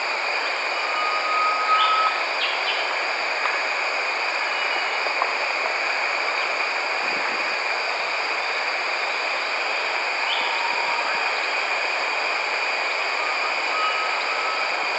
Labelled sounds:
Garnet Pitta (Erythropitta granatina)
- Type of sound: song
- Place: Borneo Highlands, Sarawak, Malaysia
- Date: 2018-07-09 09:56
- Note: Sounds oddly short compared to other recordings from Sarawak but I can't think of any other species that fits this call. Blue-banded Pitta and Rail-babbler should both have higher frequency. Call was recorded at elevation above 800m, which is pretty high for this species